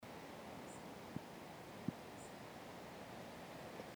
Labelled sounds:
Indigo Bunting (Passerina cyanea)
- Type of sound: call
- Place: Alto Barrantes, San Ramón, Provincia de Alajuela, Costa Rica
- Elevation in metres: 1200
- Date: 2020-03-08 16:30